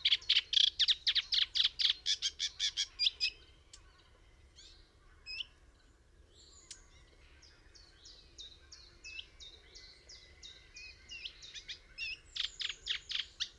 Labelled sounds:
Eurasian Reed Warbler (Acrocephalus scirpaceus)
- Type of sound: song